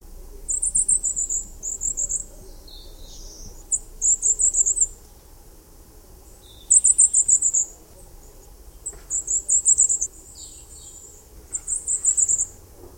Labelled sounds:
Goldcrest (Regulus regulus)
- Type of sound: call
- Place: Erjos, Tenerife, Canarias, Spain
- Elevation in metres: 1000
- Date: 2010-12-14 07:00